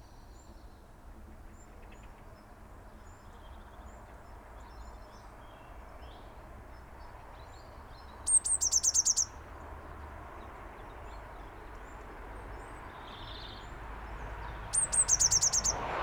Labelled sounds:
Eurasian Blue Tit (Cyanistes caeruleus)